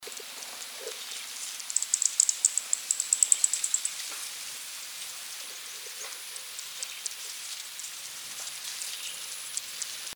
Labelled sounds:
Zitting Cisticola (Cisticola juncidis)
- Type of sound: calling in flight, then perched
- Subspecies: malaya
- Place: Bawolato, Nias Regency, North Sumatra, Indonesia
- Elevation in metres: 10
- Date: 2019-08-29 11:13
- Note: Lands at 4s